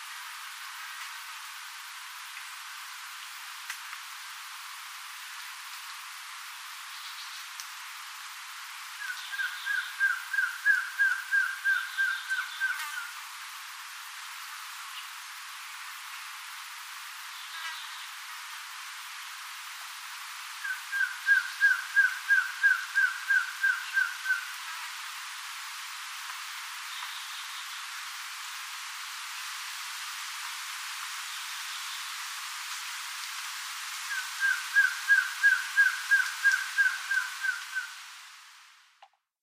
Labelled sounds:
White-bearded Antshrike (Biatas nigropectus)
- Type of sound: song